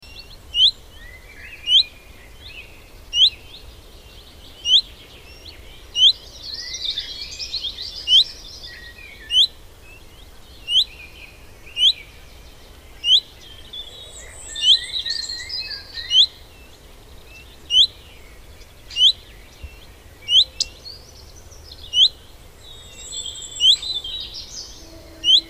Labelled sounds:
Common Redstart (Phoenicurus phoenicurus)
- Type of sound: alarm call
- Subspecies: phoenicurus
- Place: Roundhill area, Brockenhurst, New Forest, United Kingdom
- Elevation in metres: 20
- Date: 2012-06-04 20:30